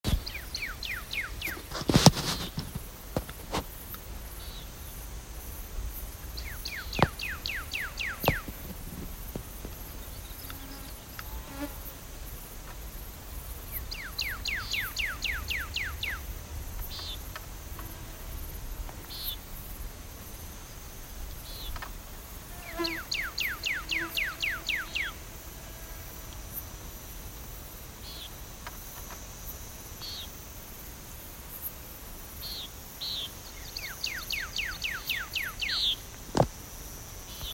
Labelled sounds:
Pyrrhuloxia (Cardinalis sinuatus)
- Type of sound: song
- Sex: male
- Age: adult
- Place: Merkel, Jones County, Texas, United States
- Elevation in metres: 550
- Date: 2021-07-19 20:00
- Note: Amplified. Changed from Mp4 to mp3